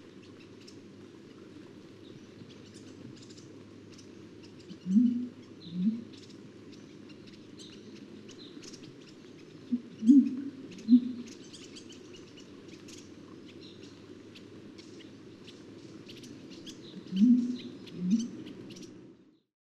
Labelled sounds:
Mountain Imperial Pigeon (Ducula badia)